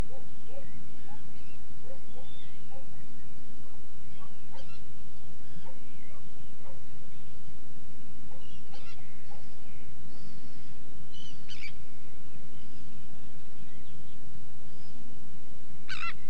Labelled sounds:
Sandwich Tern (Thalasseus sandvicensis)
- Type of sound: flight call
- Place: Carne, Wexford, County Wexford, Ireland
- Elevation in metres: 0
- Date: 2022-07-10 07:00